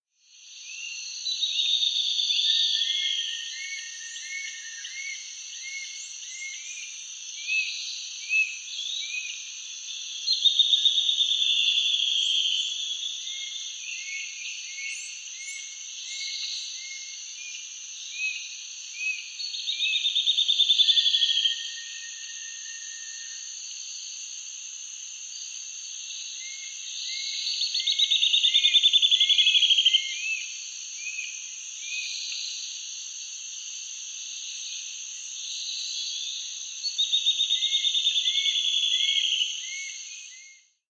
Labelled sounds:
Inambari Woodcreeper (Lepidocolaptes fatimalimae)
- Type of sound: song
- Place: Pantiacolla Lodge, Madre de Dios, Peru
- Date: 2009-07-28 10:00